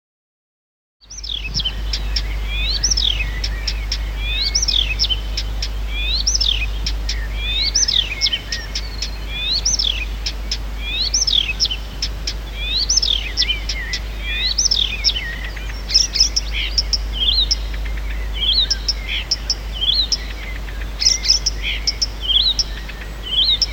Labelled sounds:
Blyth's Reed Warbler (Acrocephalus dumetorum)
- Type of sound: song
- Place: Juniskär, Sundsvall, Västernorrlands län, Sweden
- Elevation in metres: 10
- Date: 2022-06-09 01:37